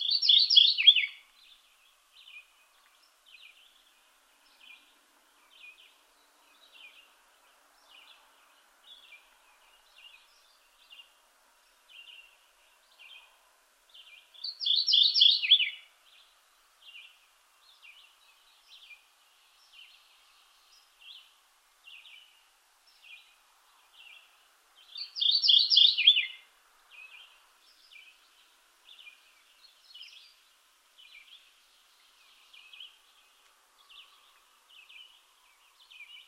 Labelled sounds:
Mourning Warbler (Geothlypis philadelphia)
- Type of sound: song